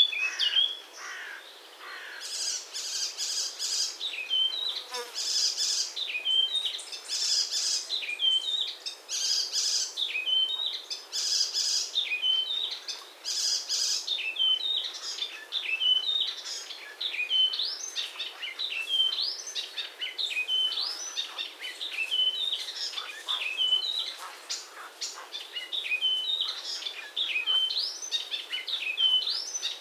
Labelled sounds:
Icterine Warbler (Hippolais icterina)
- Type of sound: song